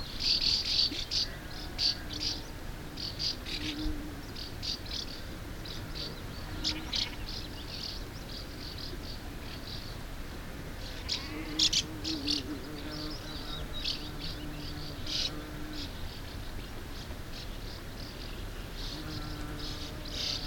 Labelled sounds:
Sand Martin (Riparia riparia)